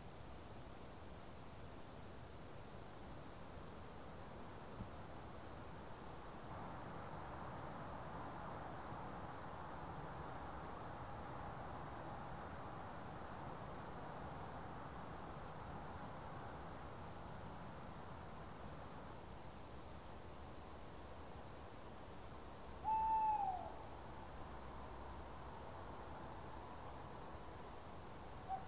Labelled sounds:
Tawny Owl (Strix aluco)
- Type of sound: song